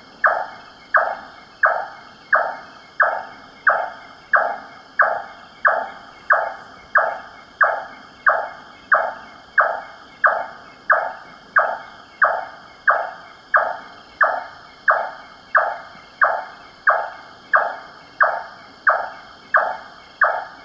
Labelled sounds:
Large-tailed Nightjar (Caprimulgus macrurus)
- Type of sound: song